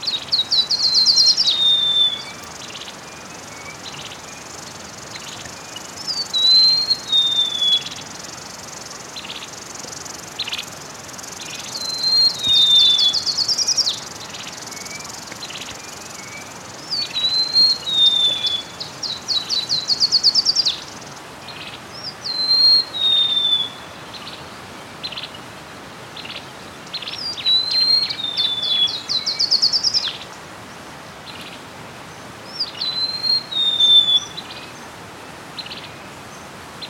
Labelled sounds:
Buff-breasted Mountain Tanager (Dubusia taeniata)
- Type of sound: song